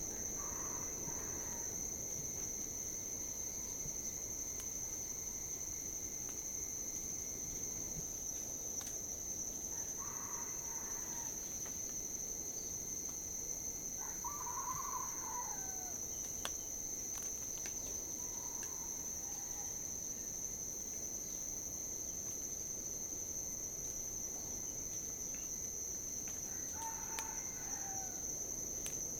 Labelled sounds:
Red Junglefowl (Gallus gallus)
- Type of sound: call
- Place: Ipota gardens, Vanuatu
- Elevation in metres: 45
- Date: 2020-12-27 05:17